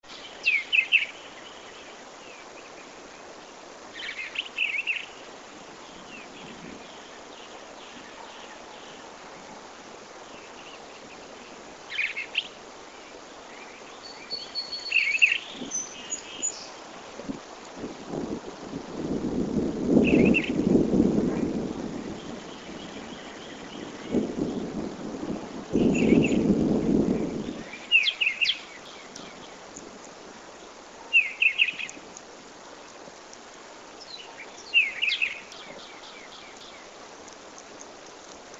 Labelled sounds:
Eastern Bluebird (Sialia sialis)
- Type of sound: song
- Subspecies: sialis
- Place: Knoxville, Tennessee, United States
- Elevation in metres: 100
- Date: 2008-03-23